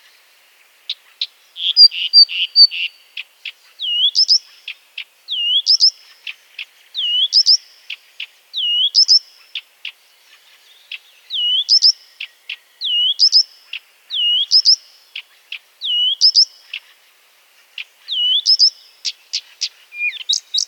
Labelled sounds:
Blyth's Reed Warbler (Acrocephalus dumetorum)
- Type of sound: song